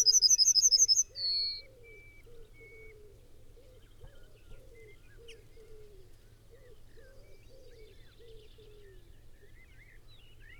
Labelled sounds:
Yellowhammer (Emberiza citrinella)
- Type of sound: song